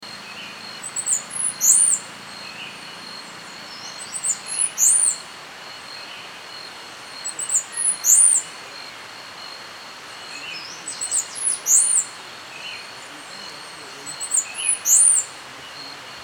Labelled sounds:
Black-headed Brushfinch (Arremon atricapillus)
- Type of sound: song
- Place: Reserva Alegrias, Colombia
- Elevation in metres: 1700
- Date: 2014-03-12 07:00